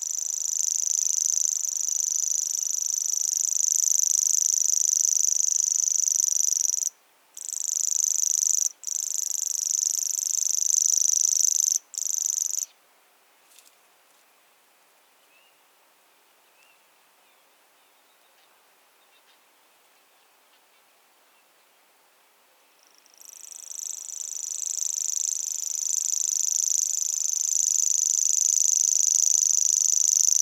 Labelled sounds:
Common Grasshopper Warbler (Locustella naevia)
- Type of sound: song